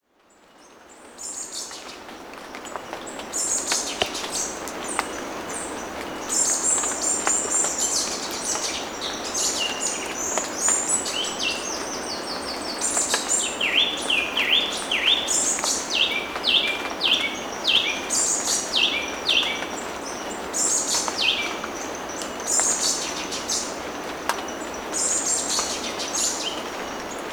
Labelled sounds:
Ochre-breasted Tanager (Chlorothraupis stolzmanni)
- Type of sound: song
- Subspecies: dugandi
- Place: Reserva Natural río Ñambí, Vereda el Barro, Altaquer, Barbacoas, Nariño., Colombia
- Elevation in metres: 1300
- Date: 2014-01-20 06:36